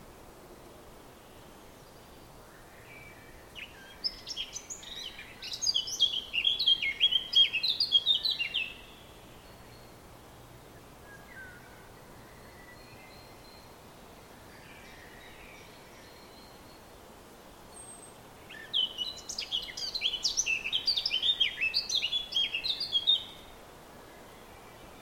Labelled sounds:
Eurasian Blackcap (Sylvia atricapilla)